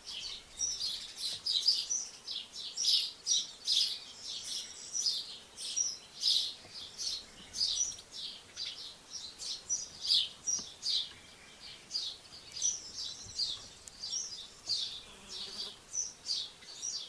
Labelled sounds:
House Sparrow (Passer domesticus)